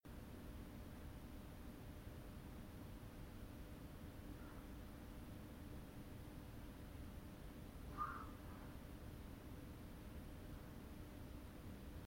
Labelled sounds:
Black-crowned Night Heron (Nycticorax nycticorax)
- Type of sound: nocturnal flight call
- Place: Kleve (near Weeze), Düsseldorf, Nordrhein-Westfalen, Germany
- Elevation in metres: 30
- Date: 2021-04-15 04:21